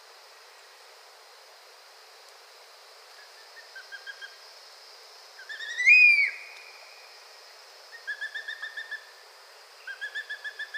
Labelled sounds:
Black Hawk-Eagle (Spizaetus tyrannus)
- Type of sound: song